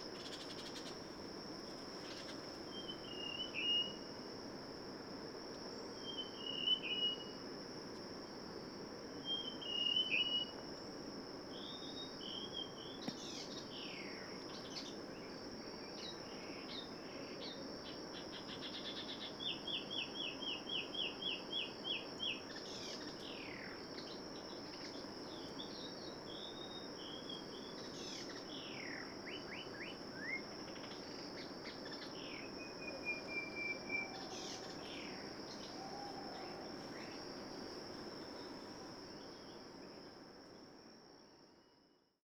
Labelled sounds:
Rusty Mouse-warbler (Origma murina)
- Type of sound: song